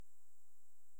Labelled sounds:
Dark Bush-cricket (Pholidoptera griseoaptera)
- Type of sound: calling song
- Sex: male
- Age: adult
- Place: Vaals, Vijlen, Groenenweg, Netherlands
- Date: 2017-09-17 06:30